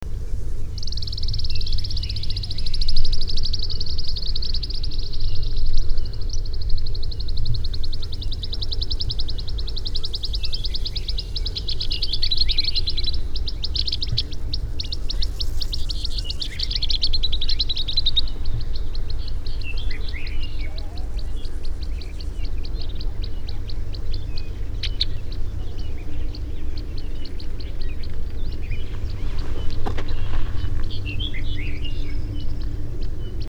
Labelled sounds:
Western Rock Nuthatch (Sitta neumayer)
- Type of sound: call
- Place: Agstafa, Kakheti, Georgia
- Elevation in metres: 700
- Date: 2009-06-03 12:00